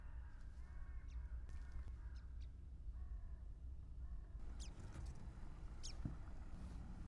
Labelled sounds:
Blyth's Pipit (Anthus godlewskii)
- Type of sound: call
- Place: Werkendam, Werkendam, Noord-Brabant, Netherlands
- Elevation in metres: 20
- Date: 2017-03-22 10:00